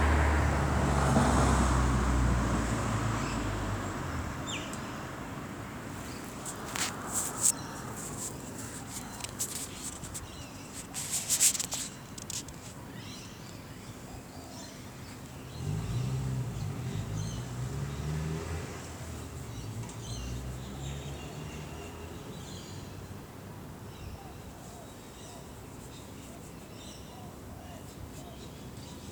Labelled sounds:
Common Myna (Acridotheres tristis)
- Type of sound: song